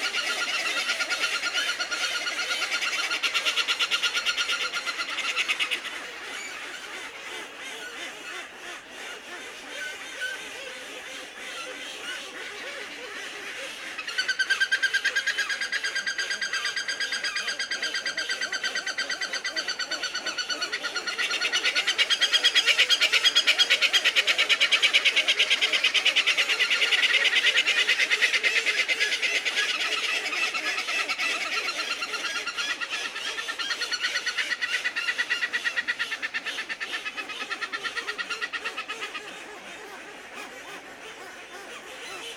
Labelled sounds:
Westland Petrel (Procellaria westlandica)